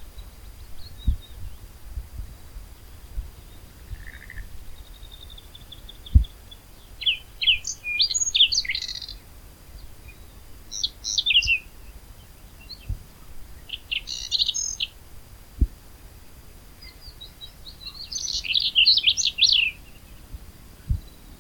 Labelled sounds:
Whinchat (Saxicola rubetra)
- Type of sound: song